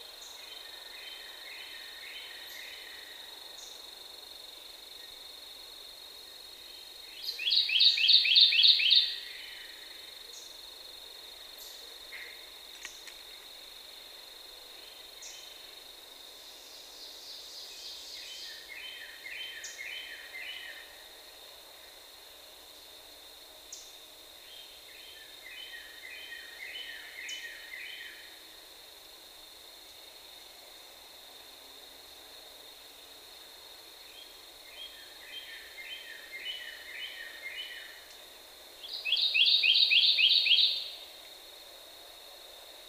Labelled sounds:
Kentucky Warbler (Geothlypis formosa)
- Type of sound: song